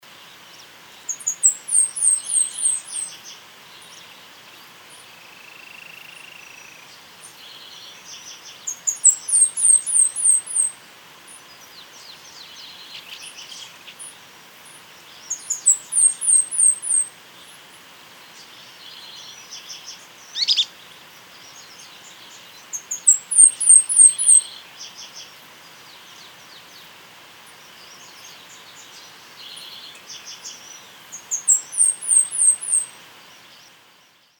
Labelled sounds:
Sao Francisco Sparrow (Arremon franciscanus)
- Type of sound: song
- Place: Palmeiras, Chapada Diamantina, Bahia., Brazil
- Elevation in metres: 800
- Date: 2004-03-28 06:14
- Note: Rio Preto. Bushy caatinga